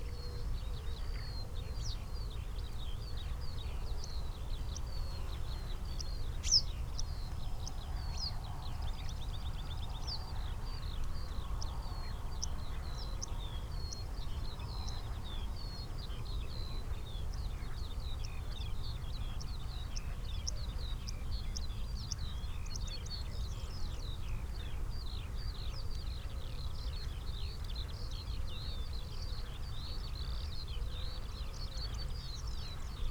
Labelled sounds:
Western Yellow Wagtail (Motacilla flava)
- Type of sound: call, flight call
- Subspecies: flavissima
- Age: adult
- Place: Ryedale District (near West Lutton), North Yorkshire, England, United Kingdom
- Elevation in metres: 110
- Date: 2021-08-07 06:18
- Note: Yellow wagtail call ... unattended time edited extended recording ... background noise